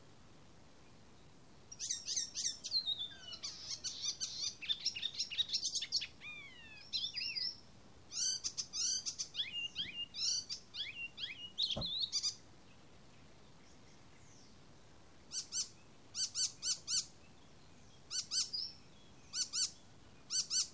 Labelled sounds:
Icterine Warbler (Hippolais icterina)
- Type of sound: song
- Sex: male
- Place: Bielsk Podlaski (near Treszczotki), bielski, podlaskie, Poland
- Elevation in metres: 140
- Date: 2015-06-04 04:00